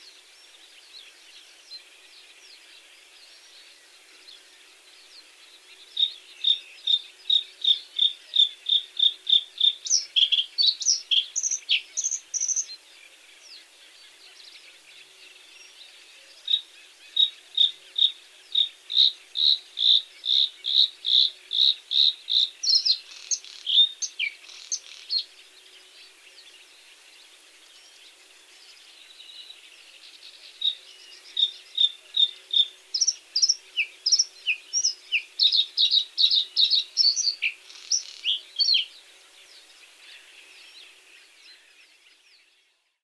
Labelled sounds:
Bluethroat (Luscinia svecica)
- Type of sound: song